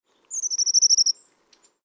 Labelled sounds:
Long-tailed Tit (Aegithalos caudatus)
- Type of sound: alarm call
- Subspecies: caudatus
- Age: adult
- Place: Marcinkonių seniūnija (near Marcinkonys), Varėnos rajono savivaldybė, Alytaus apskritis, Lithuania
- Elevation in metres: 140
- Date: 2020-01-06 13:00